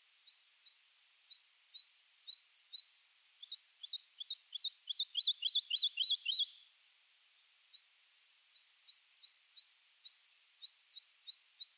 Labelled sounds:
Woodlark (Lullula arborea)